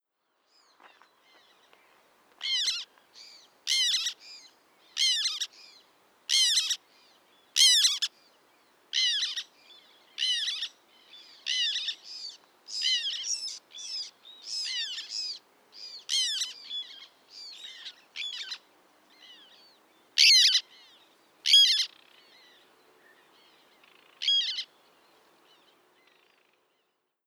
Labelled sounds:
Black Tern (Chlidonias niger)
- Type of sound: begging call, flight call
- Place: Aardlapalu, Kastre Rural Municipality, Tartu maakond, Estonia
- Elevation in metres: 30
- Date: 2021-07-18 06:30